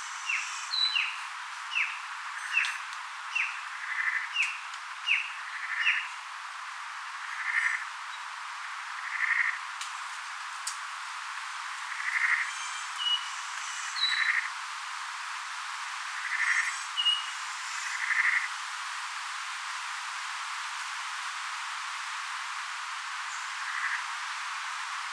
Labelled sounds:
Forest Batis (Batis mixta)
- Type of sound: song